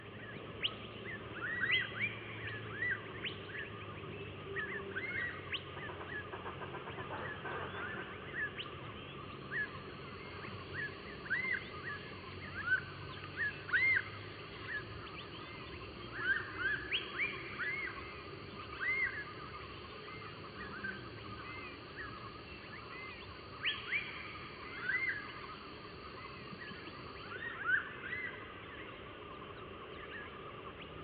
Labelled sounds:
Austen's Brown Hornbill (Anorrhinus austeni)
- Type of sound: call
- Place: Khao Yai National Park, Thailand
- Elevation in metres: 700
- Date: 2015-02-11 17:30
- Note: calls from flock in late afternoon